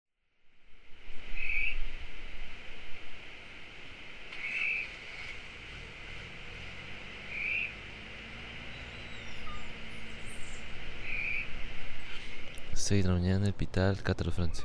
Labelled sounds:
Ruddy-capped Nightingale-Thrush (Catharus frantzii)
- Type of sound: call
- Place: Río Chiquito (Hotel El Pital Highland), Honduras
- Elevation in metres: 2300
- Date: 2016-12-28 06:30